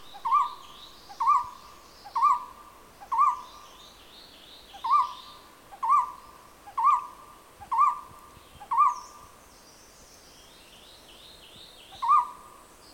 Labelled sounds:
Golden-throated Barbet (Psilopogon franklinii)
- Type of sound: song
- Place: Doi Lang, near Upper Army Checkpoint, Thailand
- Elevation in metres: 2000
- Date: 2014-02-26 14:00
- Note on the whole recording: One bird high in tree, along road over ridge on Burmese border, at 2000m